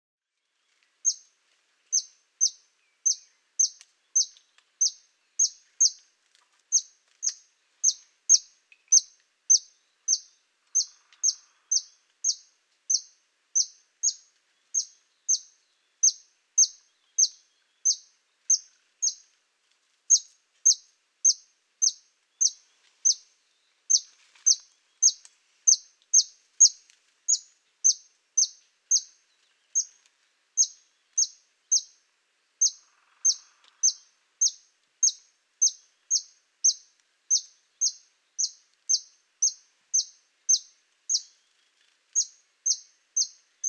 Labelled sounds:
Yellow-bellied Fantail (Chelidorhynx hypoxanthus)
- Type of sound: call
- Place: Lower Mandala road, Arrunachal Pradesh, India
- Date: 2018-04-05 16:00